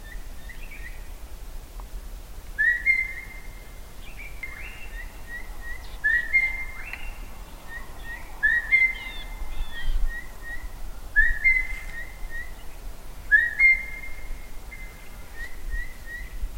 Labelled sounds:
Cape Batis (Batis capensis)
- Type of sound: call
- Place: Graaff-Reinet, Western District, Eastern Cape, South Africa
- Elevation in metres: 900
- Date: 2017-05-15 11:00